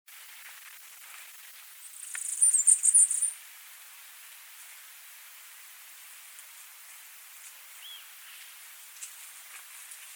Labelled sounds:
Slaty Finch (Haplospiza rustica)
- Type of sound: song
- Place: 'Siberia', Santa Cruz dept., Bolivia
- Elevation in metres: 2500
- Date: 2001-09-09 13:30
- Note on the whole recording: Response to playback from a male between 2-10m up in temperate cloud forest with seeding Chusquea bamboo. Strong wind. Usually in response to playback, they fly to a new perch, but can be difficult to spot (and are small). Song in flight was recorded, but too battered by wind to include. Some wind noise was removed, so intervals between songs not natural